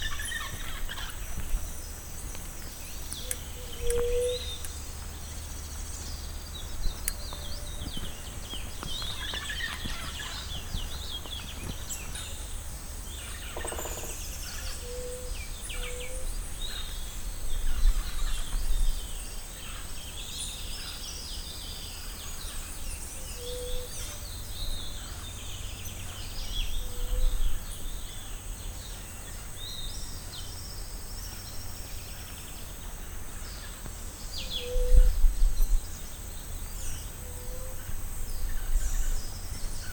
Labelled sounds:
White-tipped Dove (Leptotila verreauxi)
- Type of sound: song